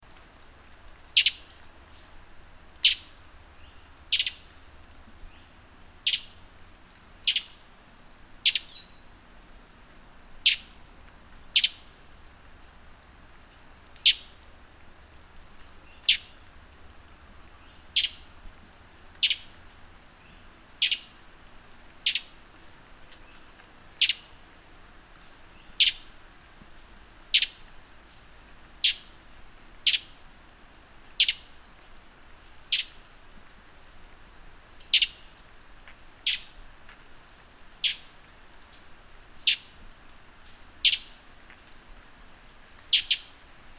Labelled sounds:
Fulvous-crested Tanager (Tachyphonus surinamus)
- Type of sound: call
- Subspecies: brevipes
- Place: Mirador de Lumbaqui, Sucumbios, Ecuador
- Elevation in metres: 850
- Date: 2011-07-25 09:00
- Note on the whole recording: natural vocalization; calls from a male bird